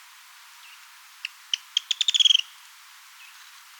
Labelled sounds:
Pearly-vented Tody-Tyrant (Hemitriccus margaritaceiventer)
- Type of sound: song
- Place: Lençóis, Bahia, Brazil
- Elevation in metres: 600
- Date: 2004-09-20 00:00